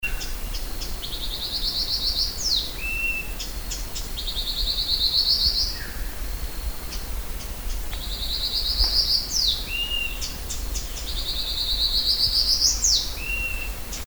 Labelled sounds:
Black-breasted Boatbill (Machaerirhynchus nigripectus)
- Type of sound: song
- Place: Syoubri, Arfak Mountains, Papua, Indonesia
- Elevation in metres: 1700
- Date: 2008-08-18